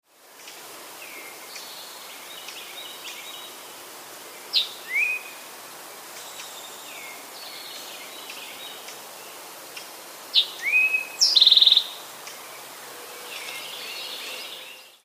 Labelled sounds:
Eastern Towhee (Pipilo erythrophthalmus)
- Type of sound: song
- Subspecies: rileyi
- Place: Terrace Green Trace, Stone Mountain, Georgia, United States
- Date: 2009-06-04 08:30